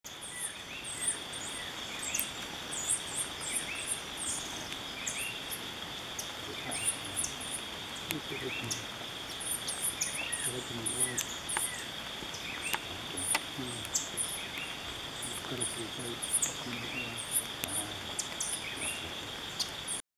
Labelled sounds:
Rufous-crested Tanager (Creurgops verticalis)
- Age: juvenile
- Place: Area natural el sutu Mistrato, Risaralda, Colombia
- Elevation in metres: 1700
- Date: 2013-07-31 11:00